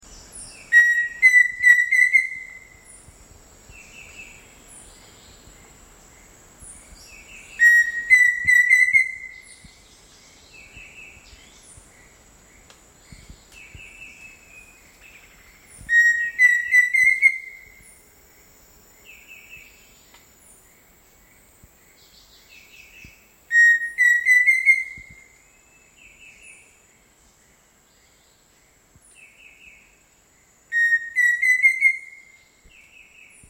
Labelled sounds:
Pheasant Cuckoo (Dromococcyx phasianellus)
- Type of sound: call
- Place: Pipeline Road, Colon, Panama
- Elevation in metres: 200
- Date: 2009-03-21 9:30